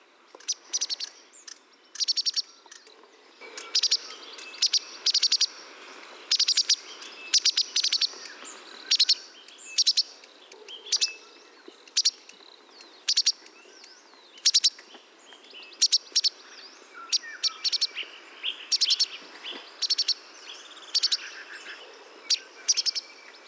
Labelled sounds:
White Wagtail (Motacilla alba)
- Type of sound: call
- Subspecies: leucopsis
- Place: Pak Sha O, Sai Kung District, New Territories, Hong Kong, China
- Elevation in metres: 70
- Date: 2017-12-11 07:00